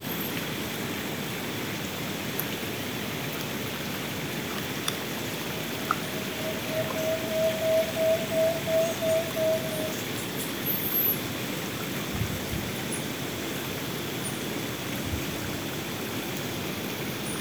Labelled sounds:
Plain-backed Antpitta (Grallaria haplonota)
- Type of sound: song
- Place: Vía Antigua a Neiva, Mirador de los tucanes, Colombia
- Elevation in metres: 1300
- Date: 2022-03-26 11:50